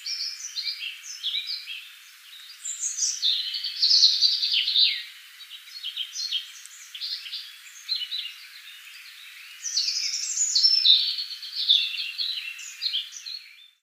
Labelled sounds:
European Robin (Erithacus rubecula)
- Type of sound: song